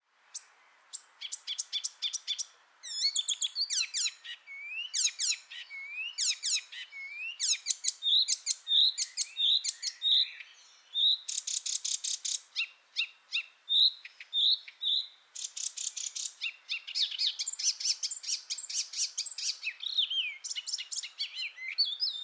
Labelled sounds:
Icterine Warbler (Hippolais icterina)
- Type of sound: song
- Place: South Park (near Głogów), Dolnośląskie Voivodeship, Poland
- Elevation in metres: 110
- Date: 2023-05-14 12:50